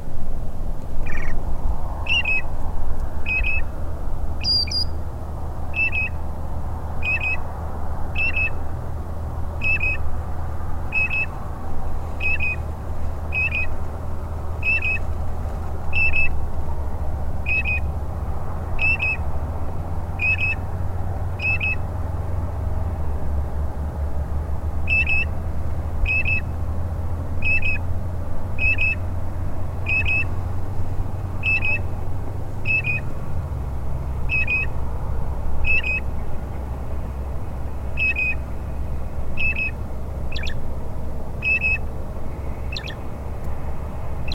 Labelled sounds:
Loggerhead Shrike (Lanius ludovicianus)
- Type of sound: song